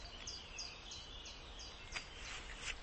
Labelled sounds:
Common Chiffchaff (Phylloscopus collybita)
- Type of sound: song
- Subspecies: collybita
- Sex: male
- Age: adult
- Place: Kęty - wał przeciwpowodziowy (near Kęty), Powiat oświęcimski, Małopolskie, Poland
- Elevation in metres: 280
- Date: 2021-05-16 18:00